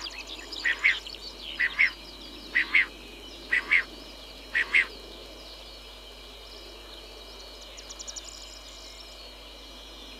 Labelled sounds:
Common Quail (Coturnix coturnix)
- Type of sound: song